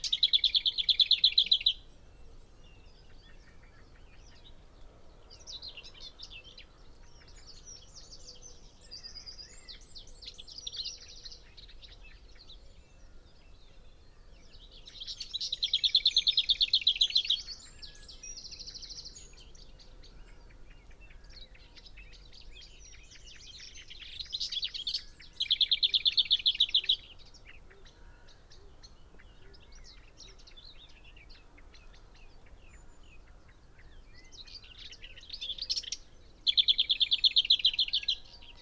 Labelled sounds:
Lesser Whitethroat (Curruca curruca)
- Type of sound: song